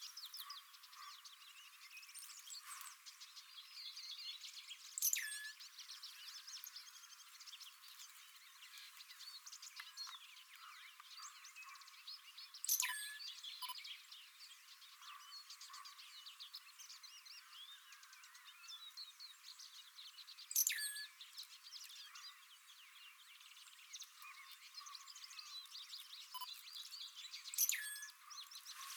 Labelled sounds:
Black-and-white Tanager (Conothraupis speculigera)
- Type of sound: song